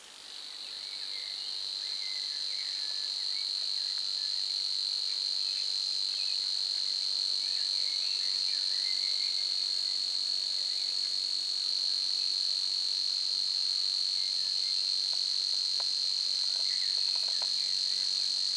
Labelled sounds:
Savi's Warbler (Locustella luscinioides)